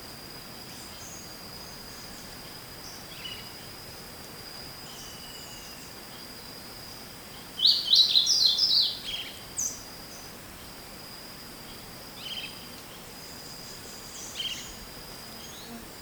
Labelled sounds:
Blackish-blue Seedeater (Amaurospiza moesta)
- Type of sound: song